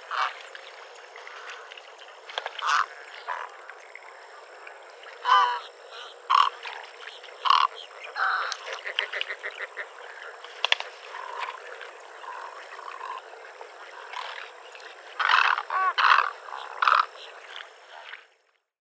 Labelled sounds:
Great Egret (Ardea alba)
- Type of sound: call